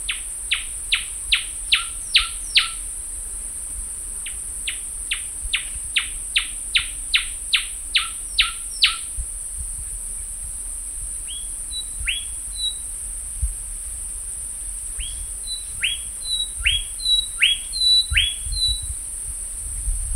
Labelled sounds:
Rusty-breasted Whistler (Pachycephala fulvotincta)
- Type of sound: song